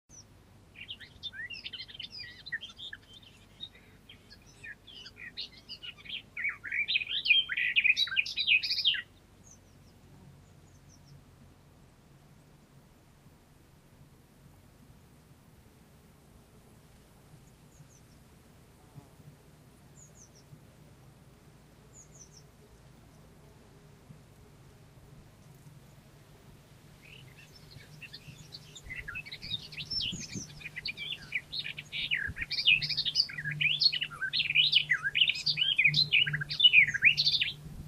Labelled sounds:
Barred Warbler (Curruca nisoria)
- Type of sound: song
- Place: Dahme-Spreewald (near Heidesee), Brandenburg, Germany
- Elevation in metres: 40
- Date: 2016-06-07 14:17